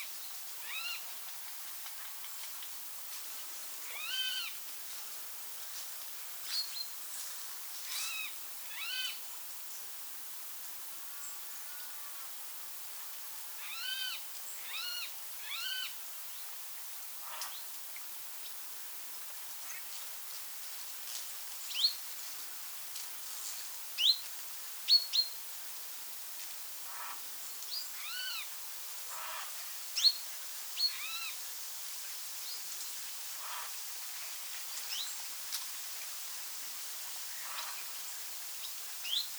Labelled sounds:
Water Rail (Rallus aquaticus)
- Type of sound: call